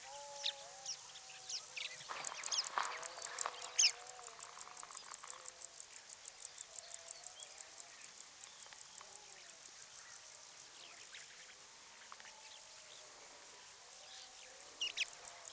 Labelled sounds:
Blyth's Pipit (Anthus godlewskii)
- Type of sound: flight call
- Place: Ögiy, Ulziit, Arkhangai, Mongolia
- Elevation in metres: 1300
- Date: 2022-09-09 08:00